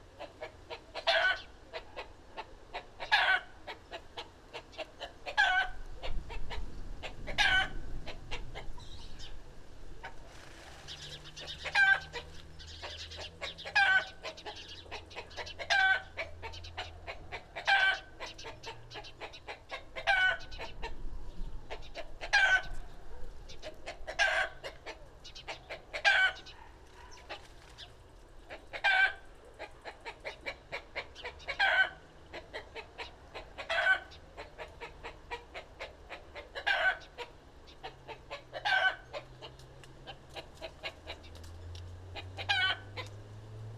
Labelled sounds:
Red Junglefowl (Gallus gallus)
- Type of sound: song